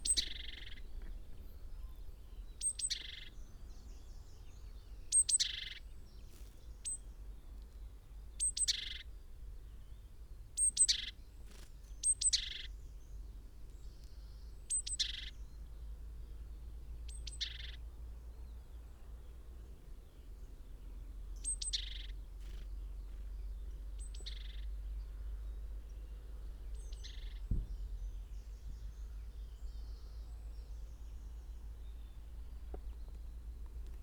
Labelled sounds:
Great Tit (Parus major)
- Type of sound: call
- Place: Ryedale District (near West Heslerton), North Yorkshire, England, United Kingdom
- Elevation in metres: 170
- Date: 2016-04-04 07:16